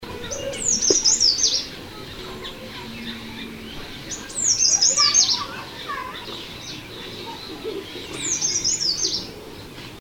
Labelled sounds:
Grey-hooded Warbler (Phylloscopus xanthoschistos)
- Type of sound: song
- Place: Mukteshwar uttrakhand, India
- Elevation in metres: 2200
- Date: 2012-05-14